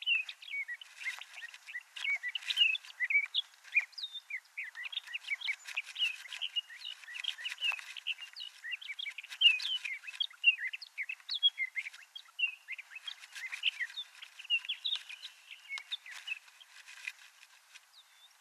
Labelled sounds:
Sage Thrasher (Oreoscoptes montanus)
- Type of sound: song